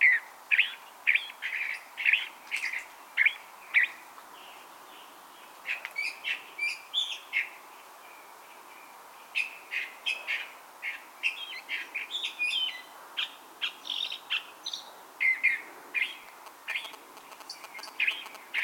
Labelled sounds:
California Thrasher (Toxostoma redivivum)
- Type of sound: song